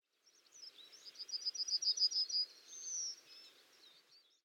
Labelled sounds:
Yellowhammer (Emberiza citrinella)
- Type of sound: song
- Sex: male
- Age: adult
- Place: Auñamendi (near Roncesvalles), Navarra, Navarra, Spain
- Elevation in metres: 1100
- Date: 2022-04-15 09:30